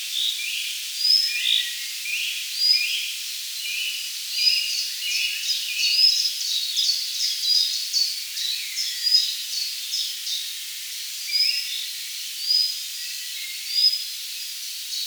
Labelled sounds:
Collared Flycatcher (Ficedula albicollis)
- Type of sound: alarm call